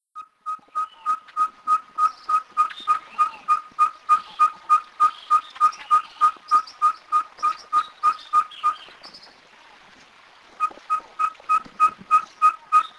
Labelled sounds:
Ferruginous Pygmy Owl (Glaucidium brasilianum)
- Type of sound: song
- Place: Los Llanos, Apure, Venezuela
- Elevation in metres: 90
- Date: 2004-12-04 00:00